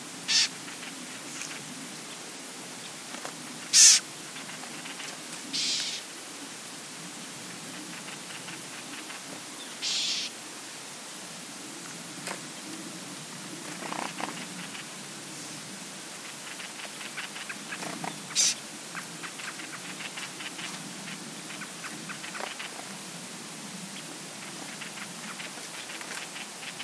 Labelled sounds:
Black-tailed Gnatcatcher (Polioptila melanura)
- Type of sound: call